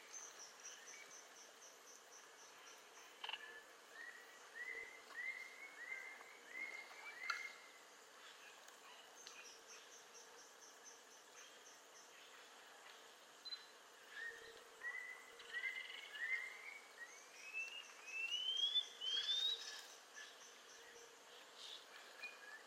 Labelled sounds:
Blue-throated Piping Guan (Pipile cumanensis)
- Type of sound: song